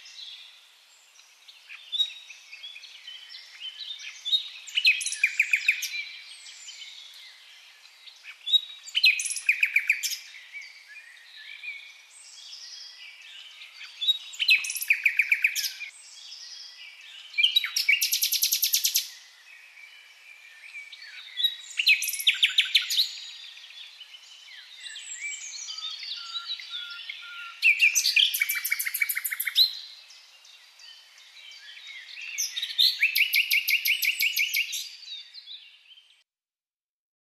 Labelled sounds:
Common Nightingale (Luscinia megarhynchos)
- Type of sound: song